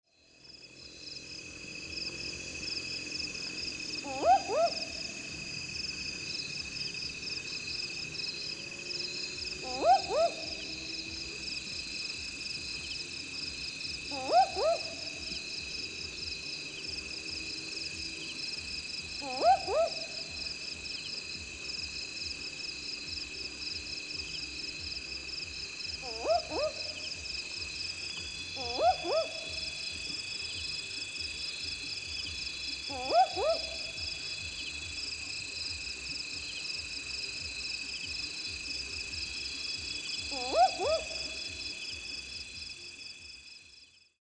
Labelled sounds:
Barking Owl (Ninox connivens)
- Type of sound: song
- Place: Lolobata National Park, Binagara Halmahera, Indonesia
- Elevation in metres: 190
- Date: 2015-01-03 21:48